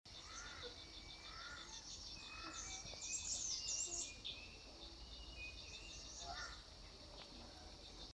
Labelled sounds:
Plaintive Cuckoo (Cacomantis merulinus)
- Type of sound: call, song
- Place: 20th Mile, Pedong, West Bengal, India
- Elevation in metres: 1700
- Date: 2017-06-29 07:58